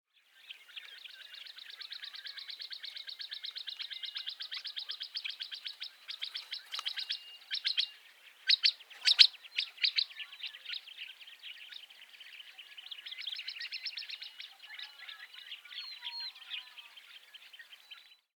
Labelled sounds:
White-winged Triller (Lalage tricolor)
- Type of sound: call
- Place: Paroo Darling National Park, New South Wales, Australia
- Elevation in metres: 120
- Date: 2020-08-30 07:30